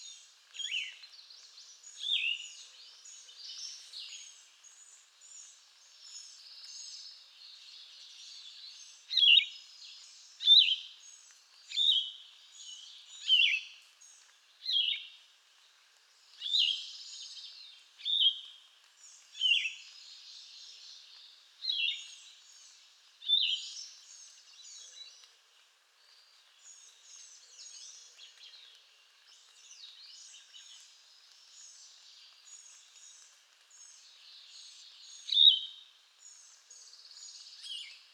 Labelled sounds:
Yellow-throated Vireo (Vireo flavifrons)
- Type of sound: song